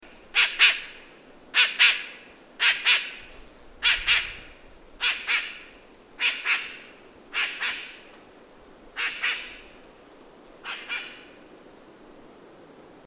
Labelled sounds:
Solomons Cockatoo (Cacatua ducorpsii)
- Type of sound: flight call
- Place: Fera airstrip, Isabel Province, Solomon Islands
- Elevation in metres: 0
- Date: 2015-09-27 07:33